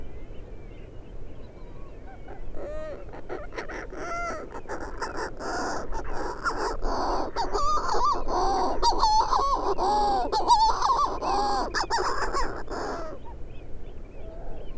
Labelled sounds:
Manx Shearwater (Puffinus puffinus)
- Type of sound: call, song
- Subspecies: puffinus
- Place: Skokholm Island, Pembrokeshire, Wales, United Kingdom
- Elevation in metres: 30
- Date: 2016-05-22 23:47